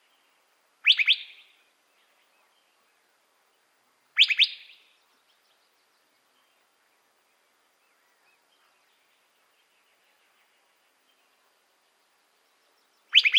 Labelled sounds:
Curve-billed Thrasher (Toxostoma curvirostre)
- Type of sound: call